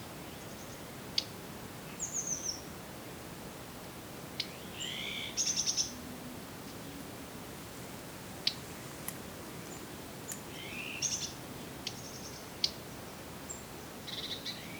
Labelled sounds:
Common Redstart (Phoenicurus phoenicurus)
- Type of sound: call